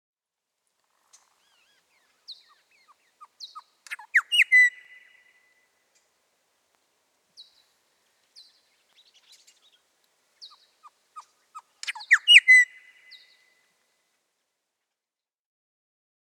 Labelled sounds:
Grey Shrikethrush (Colluricincla harmonica)
- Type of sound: song
- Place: Lune River, Huon Valley Council, Tasmania, Australia
- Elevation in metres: 50
- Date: 2020-11-17 07:30